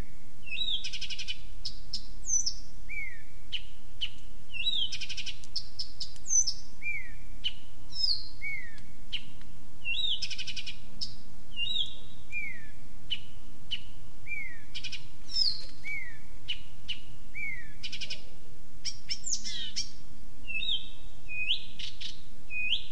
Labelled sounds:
Blyth's Reed Warbler (Acrocephalus dumetorum)
- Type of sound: song